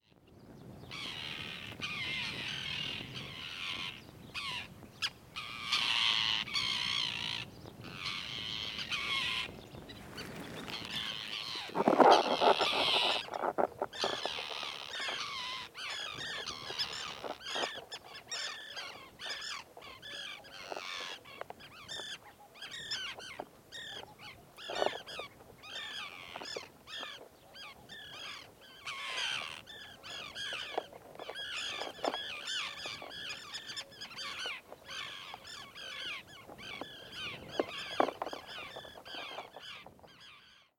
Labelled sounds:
White-cheeked Tern (Sterna repressa)
- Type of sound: call, flight call
- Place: Lulu Island, Abu Dhabi, United Arab Emirates
- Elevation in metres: 0
- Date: 2020-04-18 10:30
- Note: Small flock on beach; taking flight and then settling again. High pass filter at 500Hz/12db applied to reduce bad wind hum